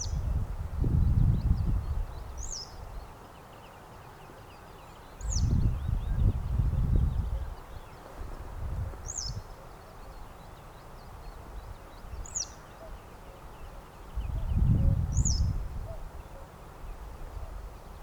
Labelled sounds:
Western Yellow Wagtail (Motacilla flava)
- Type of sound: song